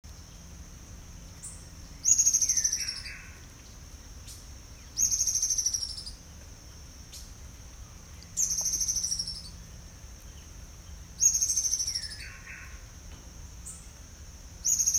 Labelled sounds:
Ornate Stipplethroat (Epinecrophylla ornata)
- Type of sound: song
- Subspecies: meridionalis
- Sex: male
- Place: Centro de Investigación y Conservación de Río Los Amigos (CICRA), Peru
- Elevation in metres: 260
- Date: 2018-08-10 10:00